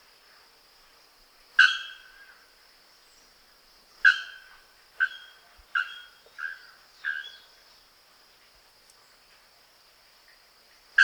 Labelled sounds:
Bare-throated Bellbird (Procnias nudicollis)
- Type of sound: song